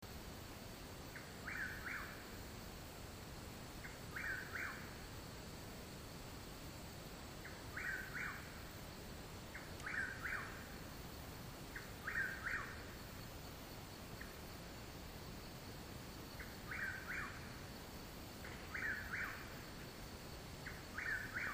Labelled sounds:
Chuck-will's-widow (Antrostomus carolinensis)
- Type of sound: song
- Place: Jackson-Bienville WMA, Jackson Parish, Louisiana, United States
- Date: 2012-05-06 00:30
- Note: No filtering, etc. made to recording. Bird was recorded singing roadside in state Wildlife Management Area, mixed pine-hardwoods. Between songs, birds were seen flying, foraging on the wing